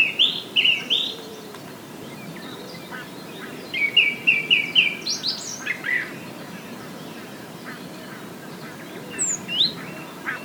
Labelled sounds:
Song Thrush (Turdus philomelos)
- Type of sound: song